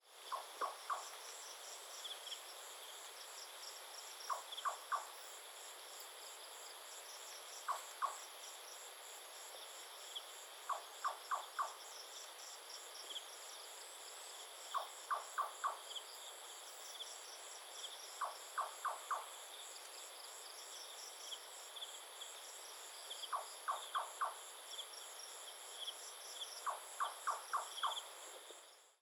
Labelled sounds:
Andaman Nightjar (Caprimulgus andamanicus)
- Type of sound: song
- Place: South Andaman (near Port Blair), Andaman and Nicobar Islands, India
- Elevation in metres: 20
- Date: 2022-12-14 17:30